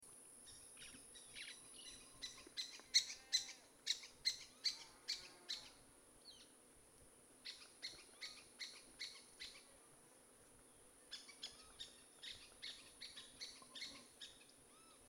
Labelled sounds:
Golden-cheeked Woodpecker (Melanerpes chrysogenys)
- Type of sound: call
- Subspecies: flavinuchus
- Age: adult
- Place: Rancho Tierra Colorada, Mexico
- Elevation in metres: 800
- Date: 2021-11-17 14:30